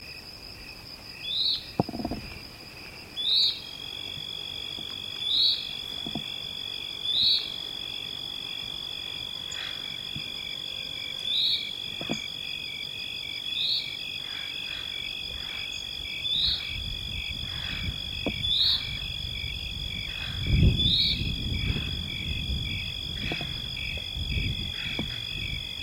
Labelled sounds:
Western Wood Pewee (Contopus sordidulus)
- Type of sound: call
- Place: Eaton Saddle, San Gabriel Mountains, Los Angeles County, California, United States
- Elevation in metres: 1600
- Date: 2016-07-25 20:18
- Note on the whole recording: Recorded on a north-facing slope with abundant canyon live oak, some California bay, bigleaf maple, and bigcone Douglas-fir while the bird was perched at a distance of about 6 meters. Numerous loud insects and some handling noise are also audible. The bugs were bad and made standing still very difficult. Equipment: Sony PCM-M10 recorder and a Sennheiser MKE-400 microphone. Modifications to the file: cropped